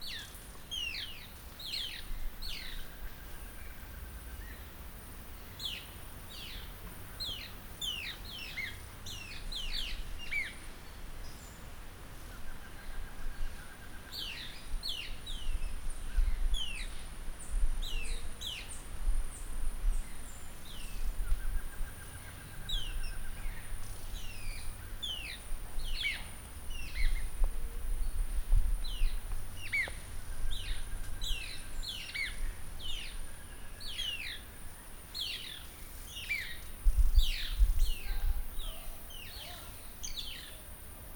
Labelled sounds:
Golden-collared Manakin (Manacus vitellinus)
- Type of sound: song